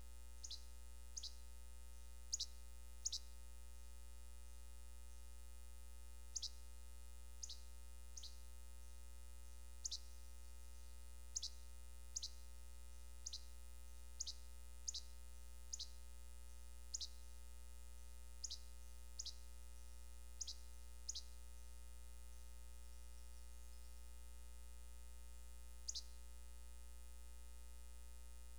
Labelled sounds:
Least Flycatcher (Empidonax minimus)
- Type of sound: song